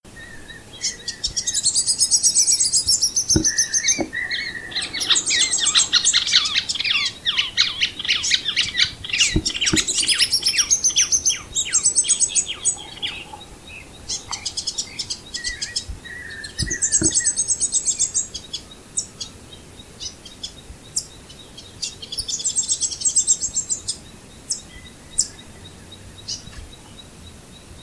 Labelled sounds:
Guira Tanager (Hemithraupis guira)
- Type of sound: song
- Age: adult
- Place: Santa Rita do Novo Destino, Goiás, Chácara Jayrson, Brazil
- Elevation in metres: 500
- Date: 2020-12-29 6:20